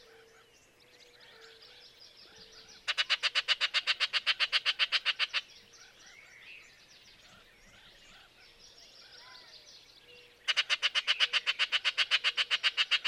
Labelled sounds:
Bullock's Oriole (Icterus bullockii)